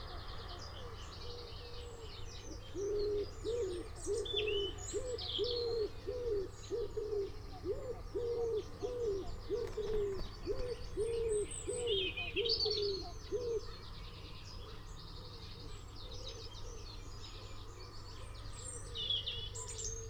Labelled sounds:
European Robin (Erithacus rubecula)
- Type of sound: song